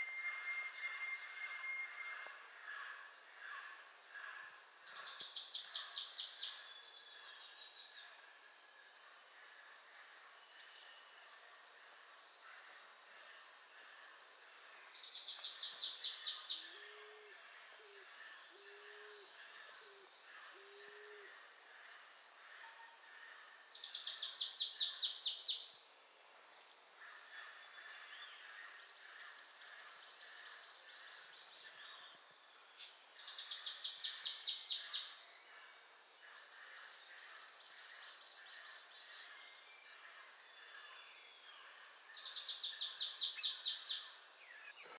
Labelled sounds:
Black-throated Antbird (Myrmophylax atrothorax)